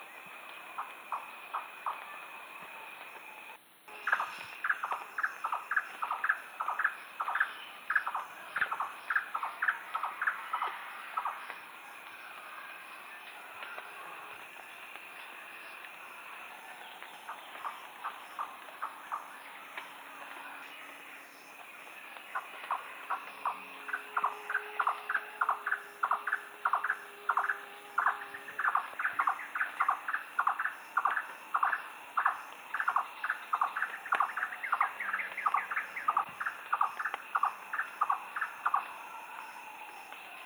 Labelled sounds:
Manu Antbird (Cercomacra manu)